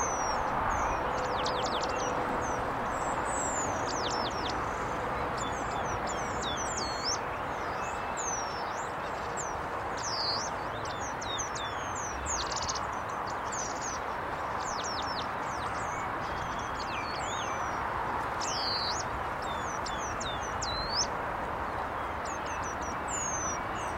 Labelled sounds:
Eurasian Penduline Tit (Remiz pendulinus)
- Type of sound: song